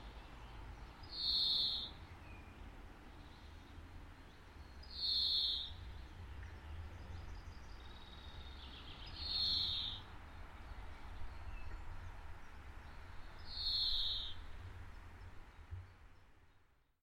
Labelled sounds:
European Greenfinch (Chloris chloris)